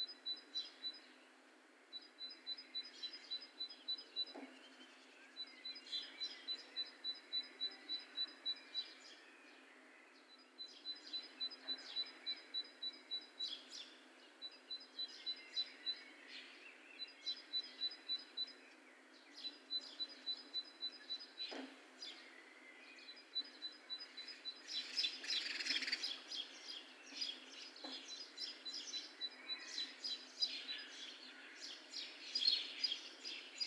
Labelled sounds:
Great Tit (Parus major)
- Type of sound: song